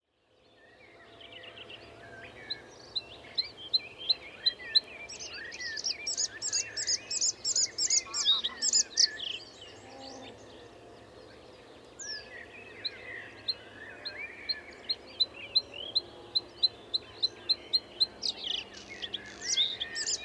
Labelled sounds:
Bluethroat (Luscinia svecica)
- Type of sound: song
- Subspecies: cyanecula
- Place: Silkeå enge Hågerupvej, Faaborg-Midtfyn Municipality, Region of Southern Denmark, Denmark
- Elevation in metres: 30
- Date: 2022-04-26 06:30